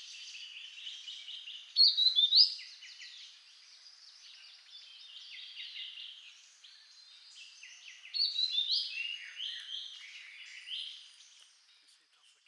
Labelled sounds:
Grey-headed Canary-flycatcher (Culicicapa ceylonensis)
- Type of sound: song